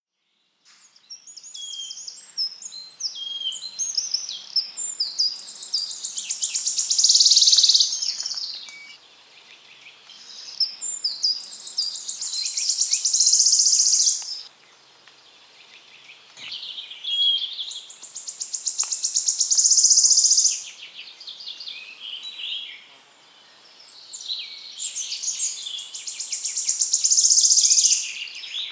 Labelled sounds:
Wood Warbler (Phylloscopus sibilatrix)
- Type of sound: call, song
- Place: Ede, Ede, Gelderland, Netherlands
- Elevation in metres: 50
- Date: 2017-05-28 10:12